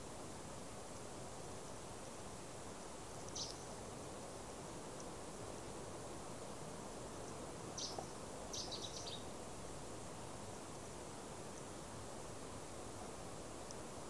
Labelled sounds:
Cetti's Warbler (Cettia cetti)
- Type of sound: song